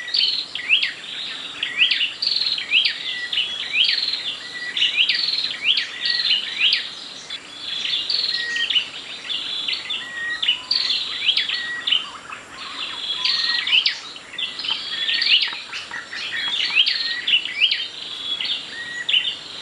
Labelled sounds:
Ashy Tailorbird (Orthotomus ruficeps)
- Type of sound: alarm call